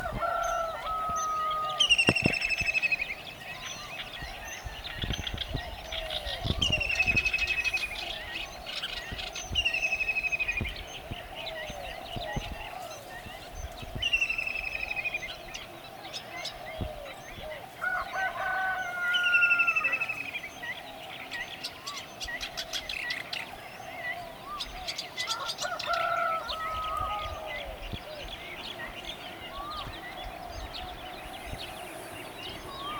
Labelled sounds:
White-throated Kingfisher (Halcyon smyrnensis)
- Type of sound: call
- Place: Shuanglihu Wetland, Taiwan
- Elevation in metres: 0
- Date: 2018-04-29 06:59
- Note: Sighted bird perching on a 8m high tree